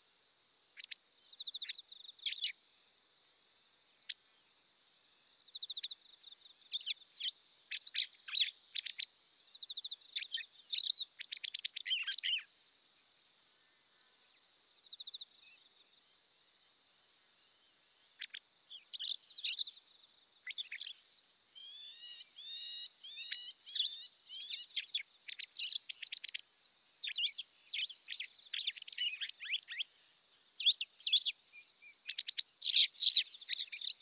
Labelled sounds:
White Wagtail (Motacilla alba)
- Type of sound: song